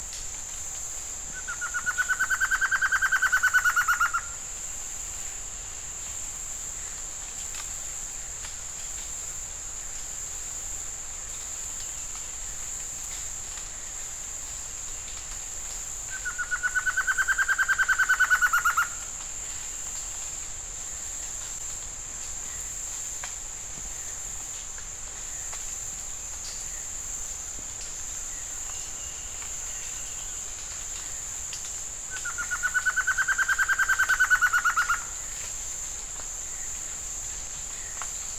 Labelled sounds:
Amazonian Antshrike (Thamnophilus amazonicus)
- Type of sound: song
- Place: Junglaven area, Amazonas, Venezuela
- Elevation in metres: 100
- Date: 1993-11-01
- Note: ID certainty 100%. (Archiv. tape 5 side B track 3 seq. A)